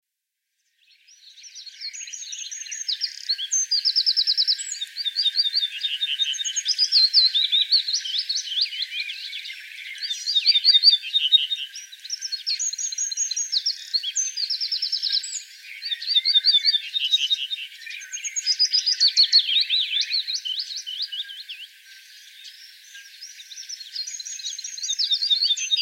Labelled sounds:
Ortolan Bunting (Emberiza hortulana)
- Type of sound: song
- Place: Polsmaten, Nunspeet, Netherlands
- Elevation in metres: 0
- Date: 2010-05-03 08:50
- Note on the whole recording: song type sounds like a Finnish origin of this migrant